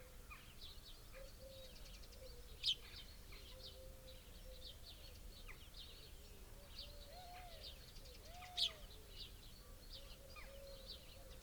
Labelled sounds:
Eurasian Tree Sparrow (Passer montanus)
- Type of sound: call
- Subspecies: montanus
- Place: Ryedale District (near Helperthorpe), North Yorkshire, England, United Kingdom
- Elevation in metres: 80
- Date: 2021-02-03 07:55